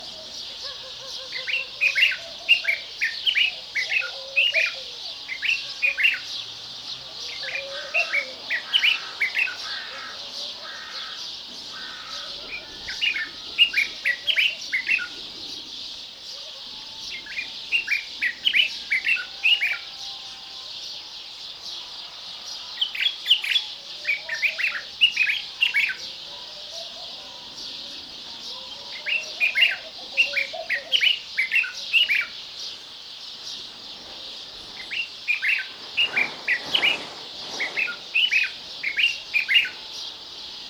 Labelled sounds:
Common Bulbul (Pycnonotus barbatus)
- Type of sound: song
- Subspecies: arsinoe
- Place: Sandafa Al Far, Egypt
- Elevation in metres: 40
- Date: 2012-05-19 04:47
- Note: background: anthropogenic & traffic noise, chicken